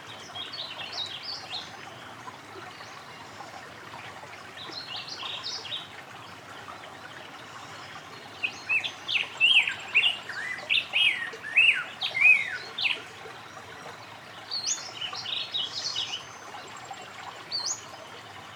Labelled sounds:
Black-headed Grosbeak (Pheucticus melanocephalus)
- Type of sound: song